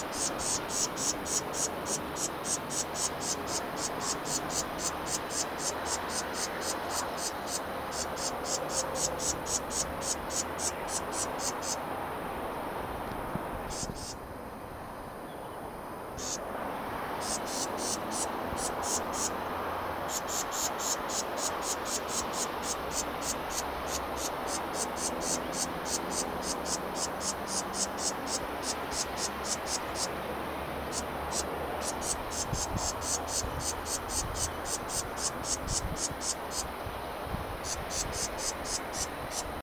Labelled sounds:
House Wren (Troglodytes aedon)
- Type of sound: alarm call